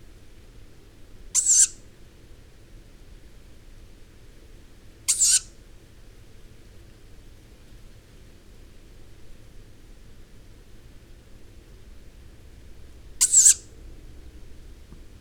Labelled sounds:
Tawny Owl (Strix aluco)
- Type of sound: call